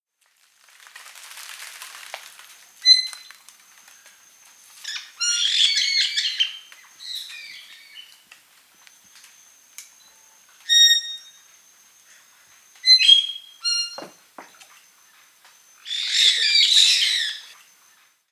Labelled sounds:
Black-headed Parrot (Pionites melanocephalus)
- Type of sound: call, song
- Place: Crique Trois-Rois, French Guiana
- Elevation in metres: 10
- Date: 2020-06-24 10:00